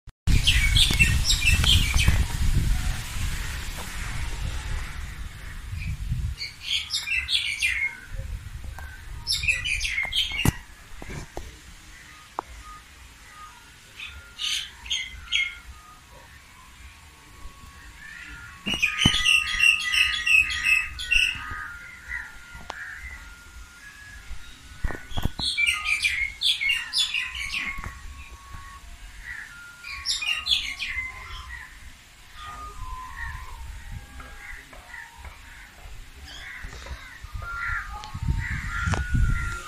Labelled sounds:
Common Myna (Acridotheres tristis)
- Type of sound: call, flight call, song, subsong
- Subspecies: melanosternus
- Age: adult
- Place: Palaiyoothu, Trincomalee, Eastern Province, Sri Lanka
- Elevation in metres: 20
- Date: 2021-06-24 09:30
- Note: Bird seen, but only during flight. Habitat: On a Coconut, Mango, Palmyra and Jack canopy, with the ground littered with various shrubs such as purslanes, ironweed, thumba, daisies, and tick trefoils. Can be considered dry, suburban evergreen forest Sings for most of the recording, with flight call at 0:36 and a subsong at 0:11 , with calls at 0:04 , 0:31 and 0:32 . Editing very low, one level of emphasization of the bird sounds using noise reduction and equalizer/amplifier. Was flushed at the end of the recording for unknown reasons